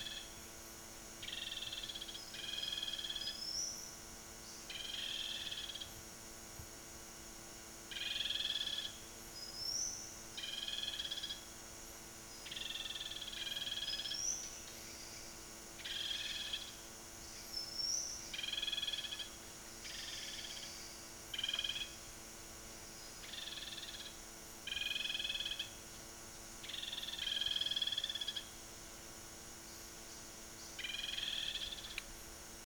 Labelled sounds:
White-eared Tailorbird (Orthotomus cinereiceps)
- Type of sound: call